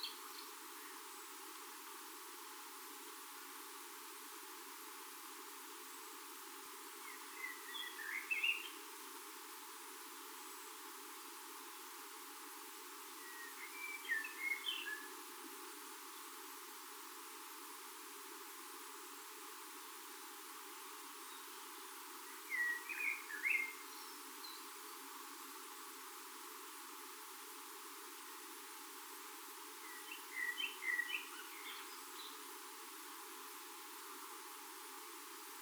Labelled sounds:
Common Blackbird (Turdus merula)
- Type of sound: song